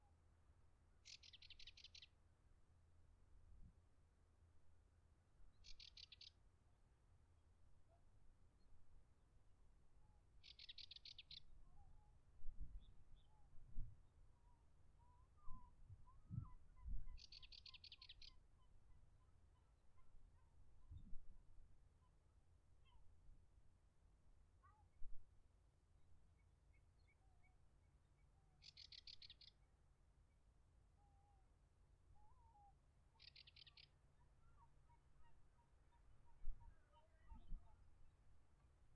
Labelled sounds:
Spectacled Warbler (Curruca conspicillata)
- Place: Saintes-Maries-de-la-Mer, Bouches-du-Rhône, Provence-Alpes-Côte d'Azur, France
- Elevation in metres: 0
- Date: 2023-06-03 08:30